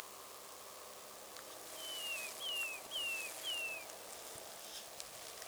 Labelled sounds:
Fulvous Babbler (Argya fulva)
- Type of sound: call
- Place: Tissint, Tata Province, Souss-Massa, Morocco
- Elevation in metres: 550
- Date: 2021-11-17 09:00